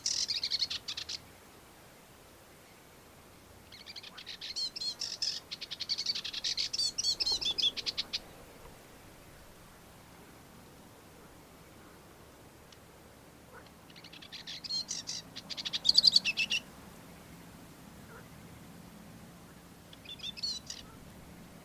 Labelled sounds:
Sykes's Warbler (Iduna rama)
- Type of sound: song